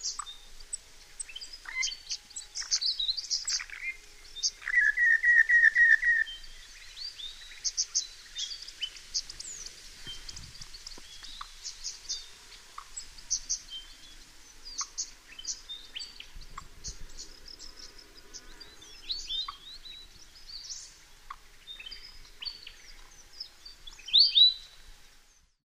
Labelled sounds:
Weebill (Smicrornis brevirostris)
- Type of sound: call